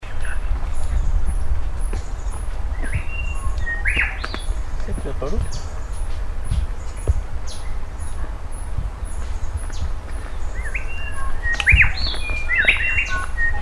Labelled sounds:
Whiskered Wren (Pheugopedius mystacalis)
- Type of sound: song
- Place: Municipio El Calvario (Meta), Colombia
- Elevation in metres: 2100
- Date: 2012-03-03 10:55